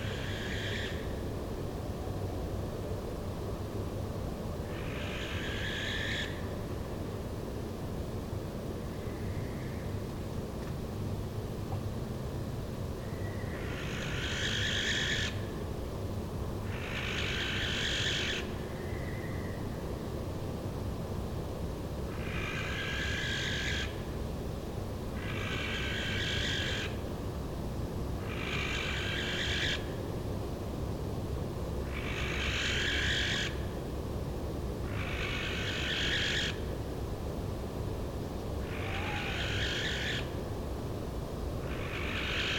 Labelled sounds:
Western Barn Owl (Tyto alba)